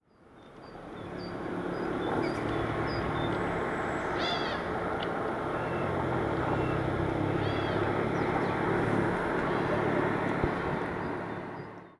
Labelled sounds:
Eurasian Collared Dove (Streptopelia decaocto)
- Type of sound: flight call
- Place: Hochdorf / Enz, Baden-Württemberg, Germany
- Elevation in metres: 360
- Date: 2023-08-26 09:36